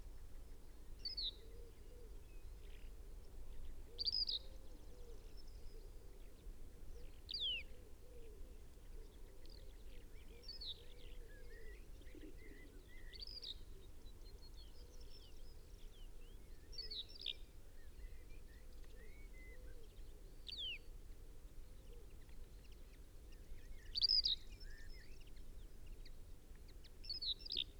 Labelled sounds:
Eurasian Skylark (Alauda arvensis)